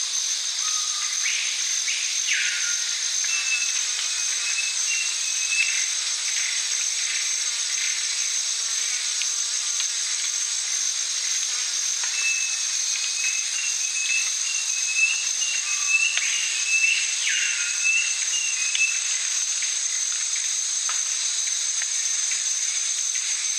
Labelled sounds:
Banded Antbird (Dichrozona cincta)
- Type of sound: song
- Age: adult
- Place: Santos Mercado (near Mil Kilos), Federico Roman, Departamento de Pando, Bolivia
- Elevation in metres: 150
- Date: 2018-08-02 15:52